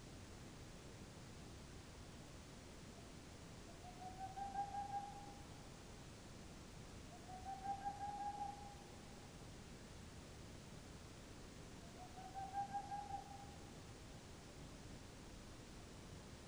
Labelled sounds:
Boreal Owl (Aegolius funereus)
- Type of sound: song